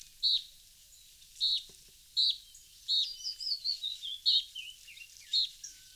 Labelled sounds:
Canyon Wren (Catherpes mexicanus)
- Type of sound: call, song
- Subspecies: mexicanus
- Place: San Agustín Etla, San Agustín Etla, Oaxaca, Mexico
- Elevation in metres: 1800
- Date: 2021-01-02 08:00